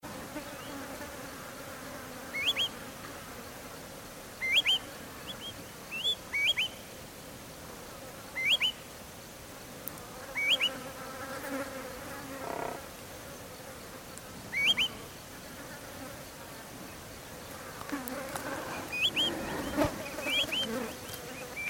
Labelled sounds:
Australian Pratincole (Stiltia isabella)
- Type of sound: flight call
- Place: Birdsville, Diamantina Shire, Queensland, Australia
- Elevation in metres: 40
- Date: 2017-08-17 18:00
- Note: Extracted from video-footage taken from Sony A7iii camera, many breeding birds coming to water-hole to drink, making characteristic-call